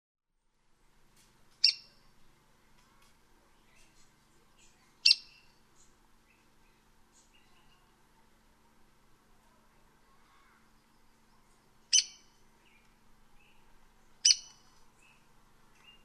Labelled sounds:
Hairy Woodpecker (Leuconotopicus villosus)
- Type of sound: call
- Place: Unión Reforma, San Marcos, Guatemala
- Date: 2024-02-15 06:00